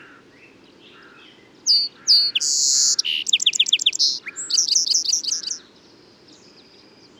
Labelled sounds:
Song Sparrow (Melospiza melodia)
- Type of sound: song
- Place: Campbell Valley Regional Park, British Columbia, Canada
- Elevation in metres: 10
- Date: 2019-05-24 08:00